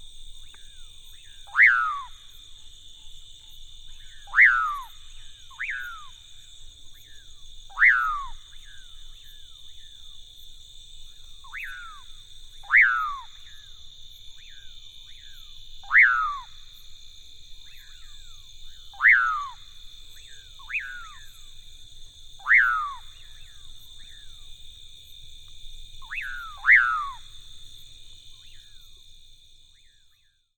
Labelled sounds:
Pauraque (Nyctidromus albicollis)
- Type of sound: song